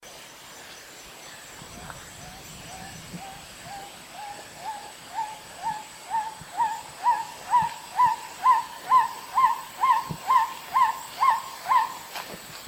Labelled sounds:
Black-tailed Trogon (Trogon melanurus)
- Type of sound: song
- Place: Pipeline Road (Camino del Oleoducto), after entrance gate; Colon Province, Panama
- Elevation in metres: 70
- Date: 2015-03-27 08:30